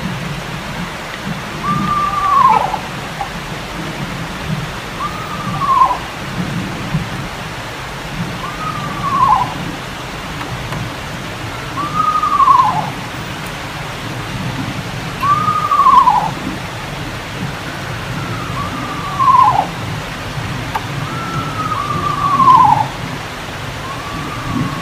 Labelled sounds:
Eastern Screech Owl (Megascops asio)
- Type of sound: song